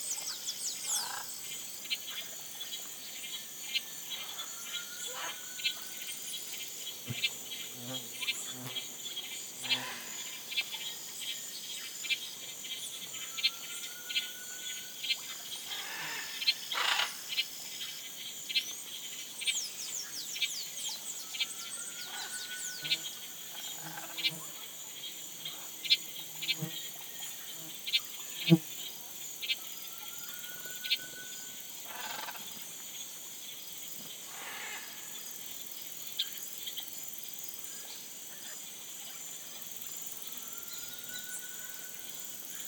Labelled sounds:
Blue-and-yellow Macaw (Ara ararauna)
- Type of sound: song